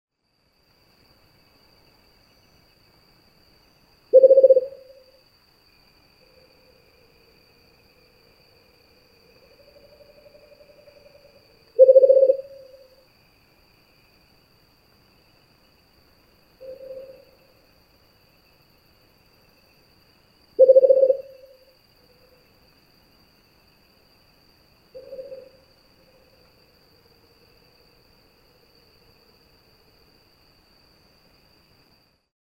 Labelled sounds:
Rufous-capped Motmot (Baryphthengus ruficapillus)
- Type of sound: song
- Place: Yacutinga Lodge, Andresito, Misiones, Argentina
- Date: 2003-03-18